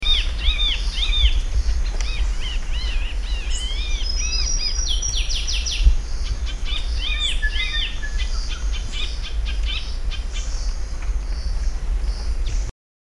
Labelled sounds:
Grey-eyed Greenlet (Hylophilus amaurocephalus)
- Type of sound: song
- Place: Rio Piracicaba, Rio Piracicaba, Minas Gerais, Brazil
- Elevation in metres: 650
- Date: 2015-05-02 10:30